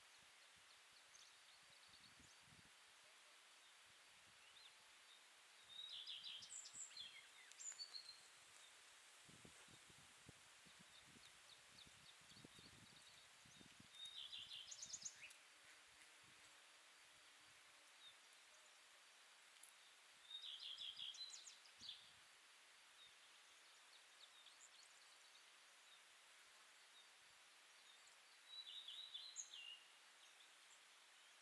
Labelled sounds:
Common Redstart (Phoenicurus phoenicurus)